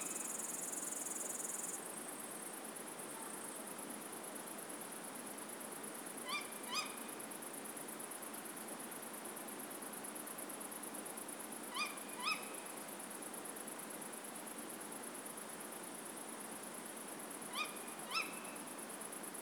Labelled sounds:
Tawny Owl (Strix aluco)
- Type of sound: call